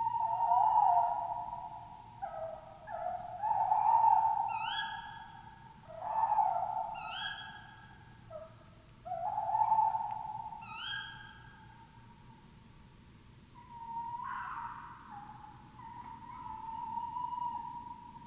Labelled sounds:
Tawny Owl (Strix aluco)
- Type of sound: call